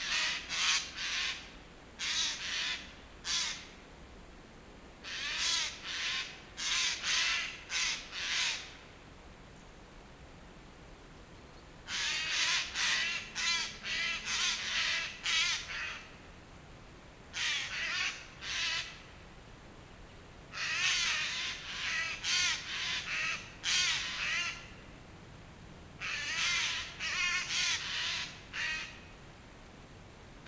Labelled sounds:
Eurasian Jay (Garrulus glandarius)
- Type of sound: alarm call